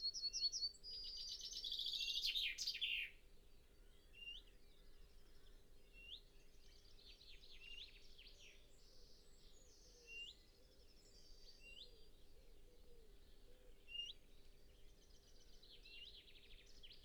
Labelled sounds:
Willow Warbler (Phylloscopus trochilus)